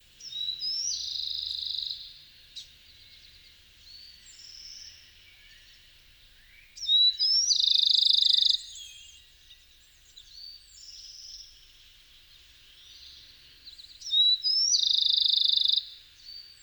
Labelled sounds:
Bewick's Wren (Thryomanes bewickii)
- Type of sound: song
- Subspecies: mexicanus
- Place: MEX, Oax, oaxaca Jardin Botanico, Mexico
- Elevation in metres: 1600
- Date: 2020-05-31 07:30